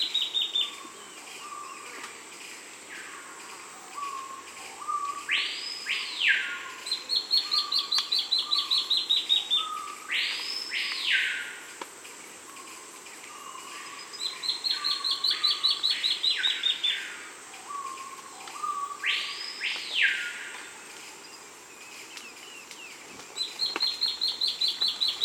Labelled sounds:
Black-faced Antbird (Myrmoborus myotherinus)
- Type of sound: song